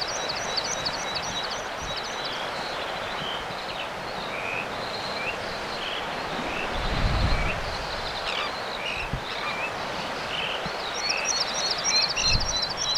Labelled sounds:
Meadow Pipit (Anthus pratensis)
- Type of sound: song